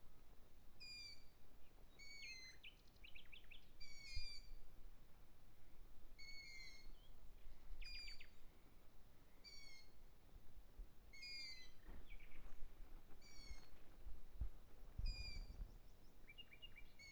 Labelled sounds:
Long-eared Owl (Asio otus)